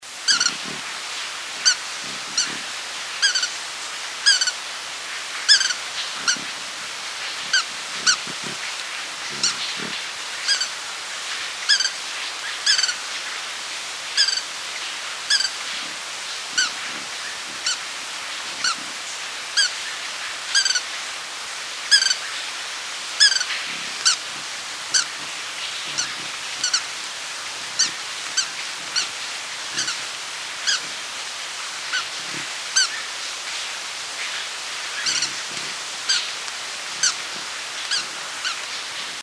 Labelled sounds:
Brazilian Ruby (Clytolaema rubricauda)
- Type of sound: flight call, song
- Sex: male
- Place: Boraceia Biological Station, SP state, Brazil
- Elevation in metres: 950
- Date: 2000-06-01 16:47
- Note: beside road through montane forest - male, alternately perched and foraging in ingá flowers